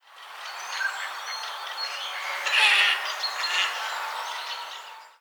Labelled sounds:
Northern Pintail (Anas acuta)
- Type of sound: call
- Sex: female, male
- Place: Park Północny (near Tychy), Tychy, śląskie, Poland
- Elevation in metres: 260
- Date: 2019-03-23 17:00
- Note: City park, high pass filter 600 Hz, ZOOM H1n. Male's call 0:00 and female's aswer 0:02